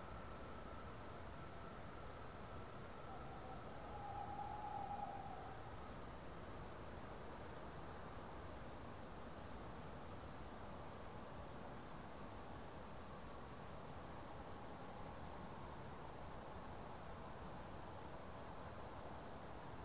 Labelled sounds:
Tawny Owl (Strix aluco)
- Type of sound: song